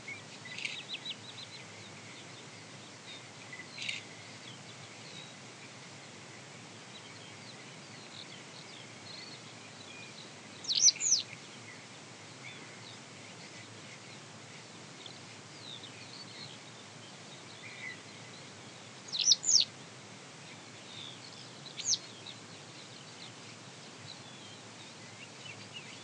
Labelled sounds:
Citrine Wagtail (Motacilla citreola)